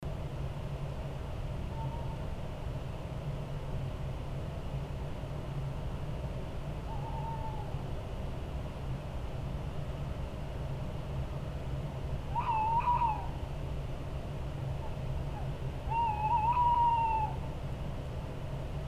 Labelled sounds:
Tawny Owl (Strix aluco)
- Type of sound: call
- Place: Ryedale District, (near Helperthorpe), North Yorkshire, England, United Kingdom
- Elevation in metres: 70
- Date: 2019-09-16 05:11
- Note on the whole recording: Tawny owl call ... not filtered ... SASS on tripod ... background noise ... lots ... taken from extended recording